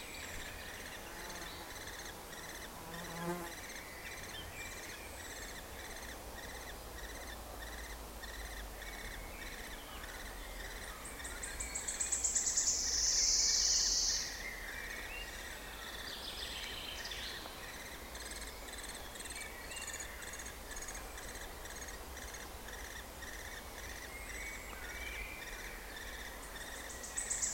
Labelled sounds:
Wood Warbler (Phylloscopus sibilatrix)
- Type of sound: song